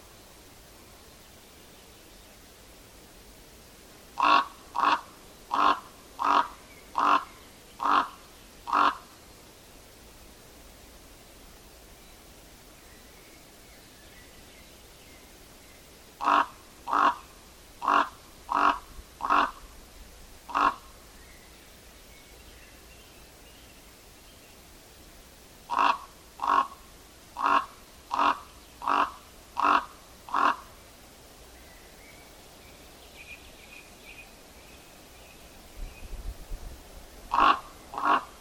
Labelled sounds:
Northern Raven (Corvus corax)
- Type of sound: call